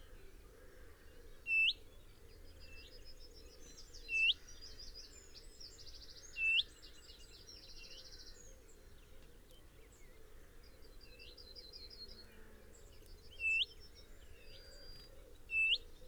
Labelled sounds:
Willow Warbler (Phylloscopus trochilus)
- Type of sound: call